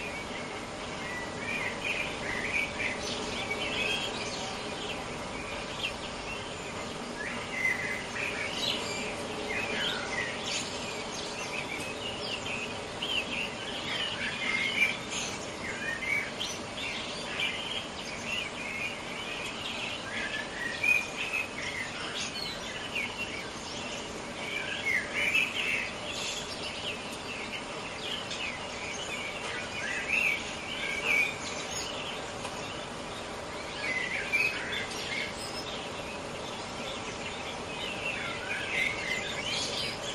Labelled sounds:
Song Thrush (Turdus philomelos)
- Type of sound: song